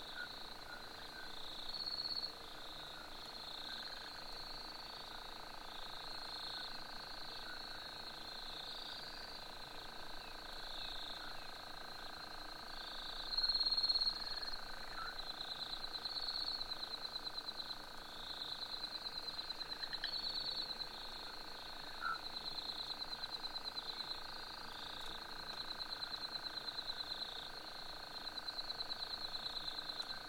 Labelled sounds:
Rufous-cheeked Nightjar (Caprimulgus rufigena)
- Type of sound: call